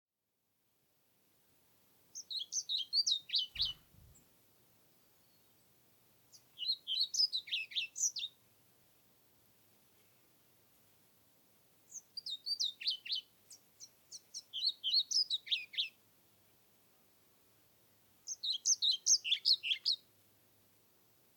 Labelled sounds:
European Pied Flycatcher (Ficedula hypoleuca)
- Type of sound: song
- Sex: male
- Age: adult
- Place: Nordvik, Bergen, Vestland, Norway
- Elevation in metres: 20
- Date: 2021-05-30 11:00